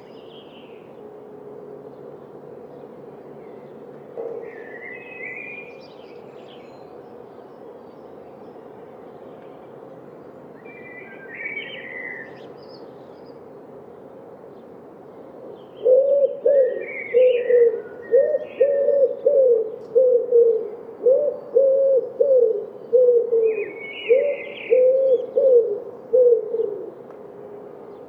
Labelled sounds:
Common Wood Pigeon (Columba palumbus)
- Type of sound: song